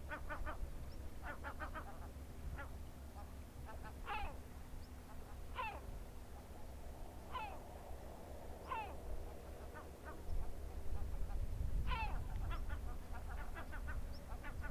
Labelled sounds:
Great Black-backed Gull (Larus marinus)
- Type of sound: alarm call